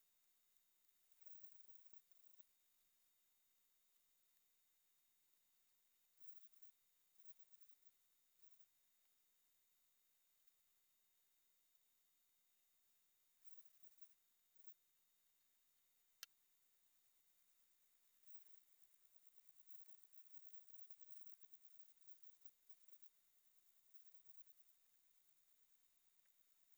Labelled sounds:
Mercantour Alpine Bush-cricket (Anonconotus mercantouri)
- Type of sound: searching song
- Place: Arrondissement de Nice (near Belvédère), Alpes-Maritimes, Provence-Alpes-Côte d'Azur, France
- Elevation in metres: 2200
- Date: 2022-08-26 10:00